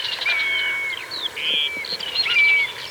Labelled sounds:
Common Buzzard (Buteo buteo)
- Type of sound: call
- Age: juvenile
- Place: Moisson, Yvelines, Île-de-France, France
- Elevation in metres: 30
- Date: 2019-07-13 07:00